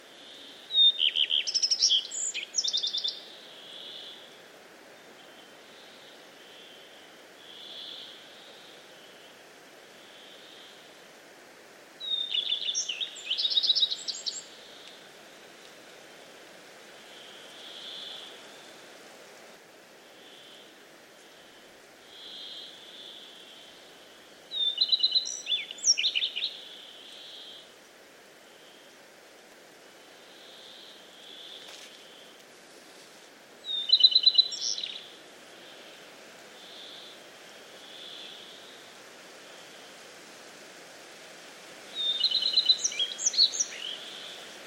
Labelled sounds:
Common Redstart (Phoenicurus phoenicurus)
- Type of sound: song
- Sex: male
- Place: Dividal, Målselv, Troms, Norway
- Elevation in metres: 420
- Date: 2013-06-19 06:00
- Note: Zoom H4n Telinga stereo